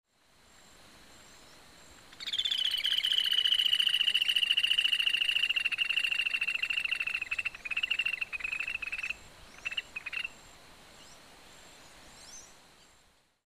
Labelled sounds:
Krattrikse (Laterallus viridis)
- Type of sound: song
- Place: La Carapa, Macouria, French Guiana
- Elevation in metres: 10
- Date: 2009-10-31 15:45